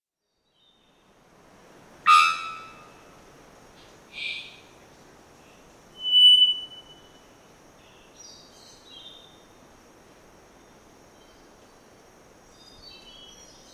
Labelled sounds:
Three-wattled Bellbird (Procnias tricarunculatus)
- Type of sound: song
- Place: Reserva Curi-Cancha, Monteverde, Costa Rica
- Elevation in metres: 1500
- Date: 2015-07-21 11:30
- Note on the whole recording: Lekking bird on exposed perch in good forest